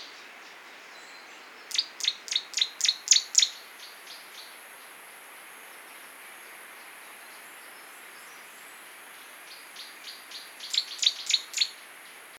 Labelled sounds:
Green-backed Camaroptera (Camaroptera brachyura)
- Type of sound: song